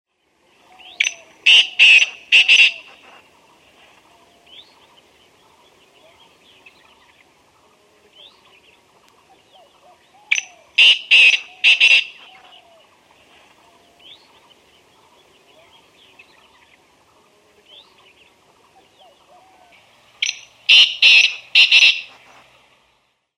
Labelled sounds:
Black Francolin (Francolinus francolinus)
- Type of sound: song
- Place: Margalla, Pakistan
- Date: 2001-06-05